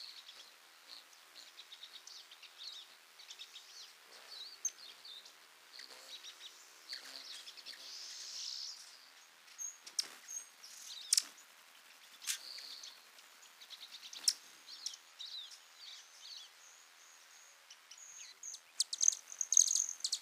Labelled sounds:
Broad-tailed Hummingbird (Selasphorus platycercus)
- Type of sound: call